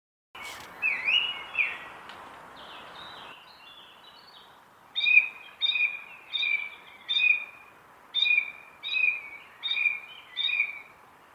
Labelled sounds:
Song Thrush (Turdus philomelos)
- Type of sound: song
- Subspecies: philomelos
- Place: Great Britain (near Norwich), Norfolk, England, United Kingdom
- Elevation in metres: 10
- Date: 2021-05-11 20:00